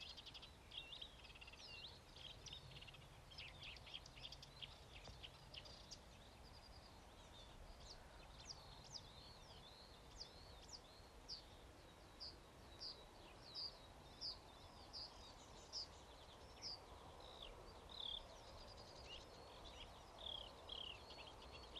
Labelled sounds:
Marsh Warbler (Acrocephalus palustris)
- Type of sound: song